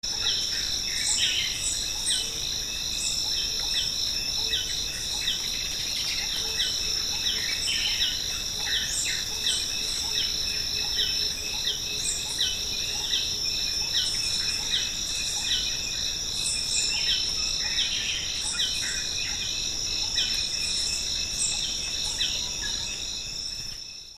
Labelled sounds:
Chestnut Wattle-eye (Platysteira castanea)
- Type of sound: song
- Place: Forêt d'Ebogo, Nyong-et-So, Cameroon
- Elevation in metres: 650
- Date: 2012-12-16 07:45